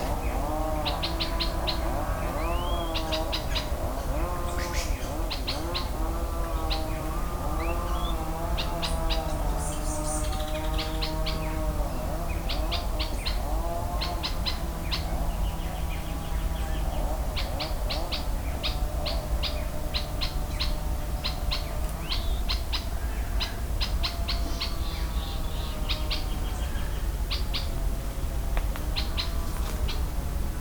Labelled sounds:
Pale-bellied Tyrant-Manakin (Neopelma pallescens)
- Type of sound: alarm call